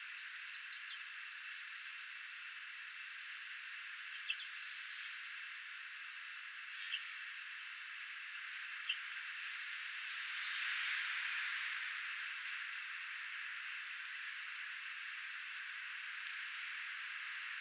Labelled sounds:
Eurasian Blue Tit (Cyanistes caeruleus)
- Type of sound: song